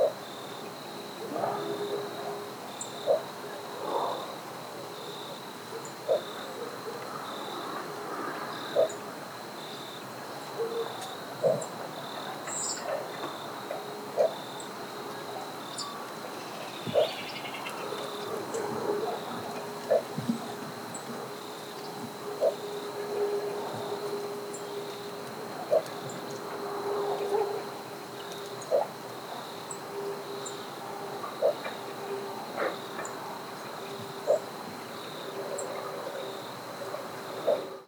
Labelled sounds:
Little Bittern (Ixobrychus minutus)
- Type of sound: call